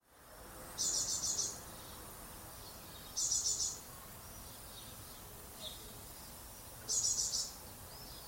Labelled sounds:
Great Tit (Parus major)
- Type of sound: begging call
- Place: Colina de Guadalupe, São Vicente, Braga, Portugal
- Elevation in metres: 220
- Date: 2021-06-24 19:18